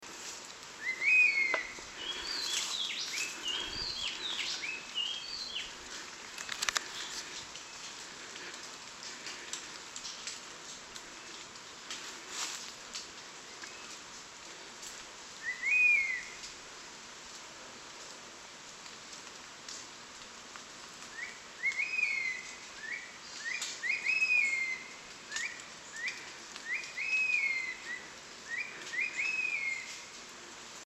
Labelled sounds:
Black Hawk-Eagle (Spizaetus tyrannus)
- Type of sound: song
- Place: San Francisco Menéndez, Ahuachapán, El Salvador
- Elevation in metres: 800
- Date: 2015-02-11 11:30